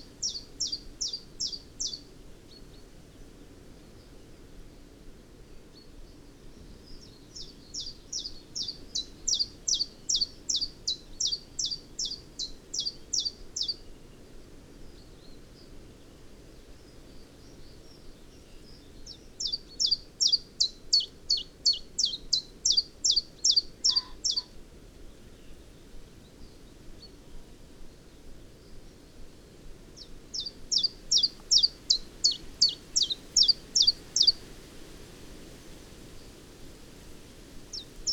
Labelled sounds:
Common Chiffchaff (Phylloscopus collybita)
- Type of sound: song